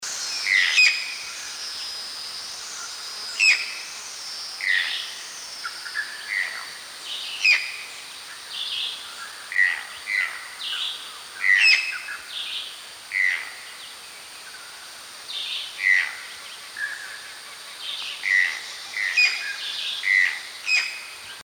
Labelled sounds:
Channel-billed Toucan (Ramphastos vitellinus)
- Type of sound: song
- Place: Reserva Biológica de Sooretama, ES, Brazil
- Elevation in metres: 60
- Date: 1997-11-10 07:42
- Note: clearing in humid forest - is higher frequency vocalization perhaps a juvenile?